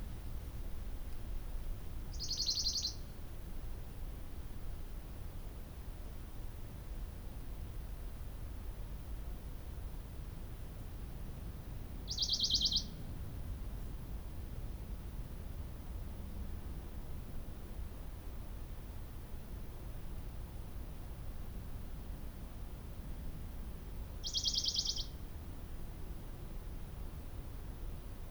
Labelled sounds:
Western Bonelli's Warbler (Phylloscopus bonelli)
- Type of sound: song